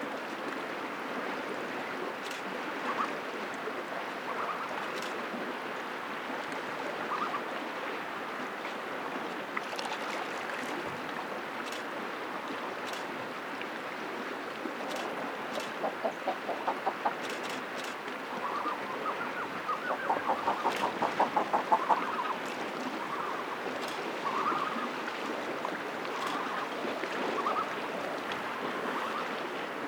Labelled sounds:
Common Eider (Somateria mollissima)